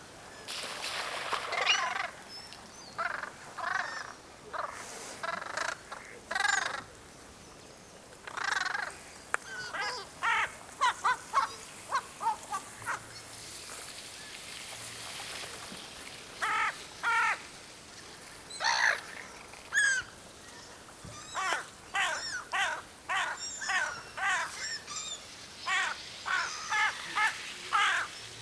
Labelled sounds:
Hooded Crow (Corvus cornix)
- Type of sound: call
- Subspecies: cornix
- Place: Vác, Vác District, Pest County, Hungary
- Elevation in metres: 100
- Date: 2012-02-12 10:40
- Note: Not modified. On the ice-covered bank of the river Danube. Most of the crackling noise comes from the ice drifting on the river. The Hooded Crow quarrelled with a Common Gull, and after that it uttered the odd cackling call. We were feeding bits of bread to the birds to attract them